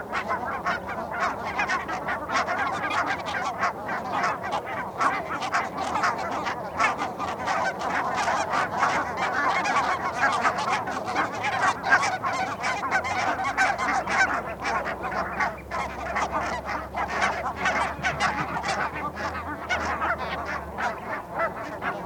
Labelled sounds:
Barnacle Goose (Branta leucopsis)